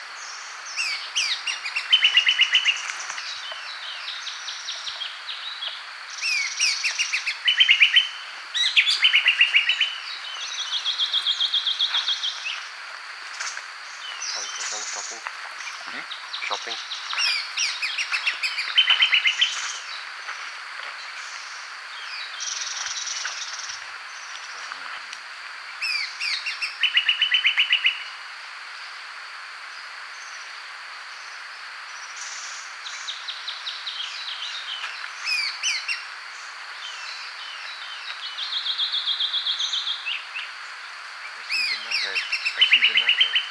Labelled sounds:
Bronzed Drongo (Dicrurus aeneus)
- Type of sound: call, song
- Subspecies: aeneus
- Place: Jianfengling, Hainan Sheng, China
- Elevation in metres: 900
- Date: 2018-12-07 08:00